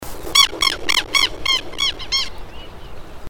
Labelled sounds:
Southern Lapwing (Vanellus chilensis)
- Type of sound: Call
- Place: Humedal Laguna del Neuta, Soacha, Cundinamarca, Colombia
- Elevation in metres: 2600
- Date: 2003-05-24